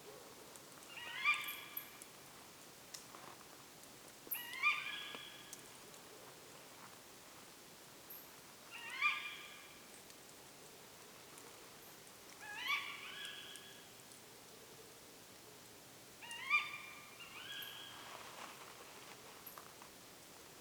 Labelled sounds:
Tawny Owl (Strix aluco)
- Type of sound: call